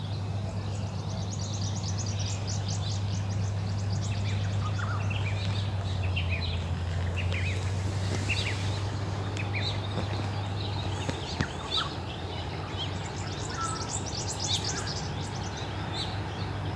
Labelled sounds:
Red-backed Fairywren (Malurus melanocephalus)
- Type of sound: song
- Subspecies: cruentatus
- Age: adult
- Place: Charles Darwin University, Darwin Municipality, Northern Territory, Australia
- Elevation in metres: 10
- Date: 2021-05-25 06:52